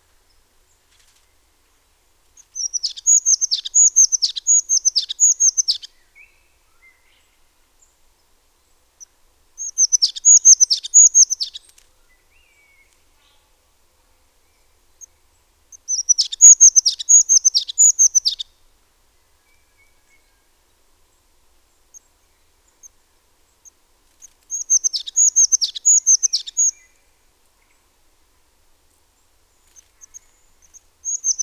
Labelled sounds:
European Crested Tit (Lophophanes cristatus)
- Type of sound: song